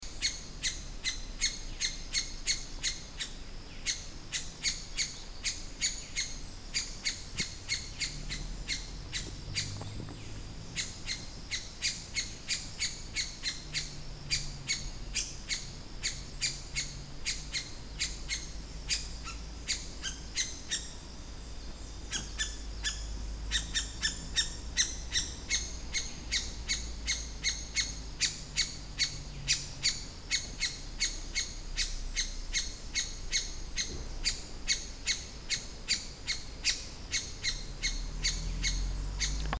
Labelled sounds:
Dark-eared Myza (Myza celebensis)
- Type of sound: call
- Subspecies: celebensis
- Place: Sulawesi, Lore Lindu, Danau Tambing, Indonesia
- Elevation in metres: 1700
- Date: 2011-08-10 11:30